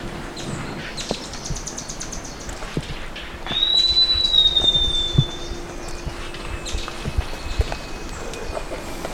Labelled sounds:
Tepui Tinamou (Crypturellus ptaritepui)
- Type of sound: song
- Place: La Escalera - Canaima National Park - Venezuela, Venezuela
- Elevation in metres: 1400
- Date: 2017-01-29 07:00